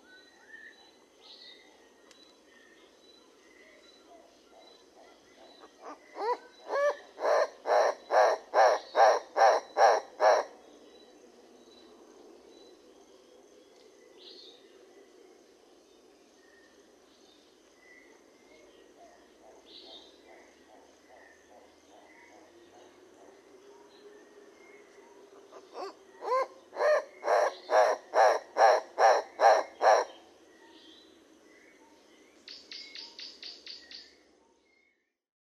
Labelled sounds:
Livingstone's Turaco (Tauraco livingstonii)
- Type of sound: song